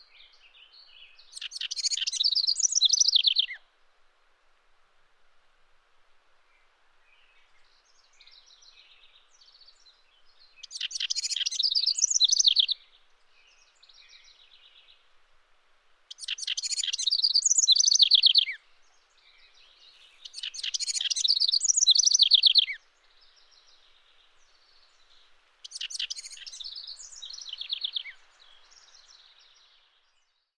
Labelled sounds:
House Wren (Troglodytes aedon)
- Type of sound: song